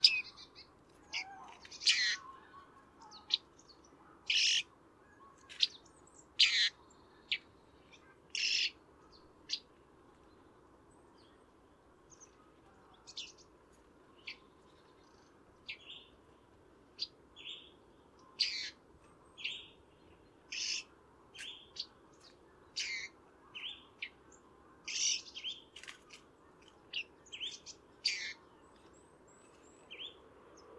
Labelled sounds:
Bearded Reedling (Panurus biarmicus)
- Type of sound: call
- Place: Hjälstaviken, Enköping, Sweden
- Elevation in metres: 0
- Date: 2021-09-11 16:00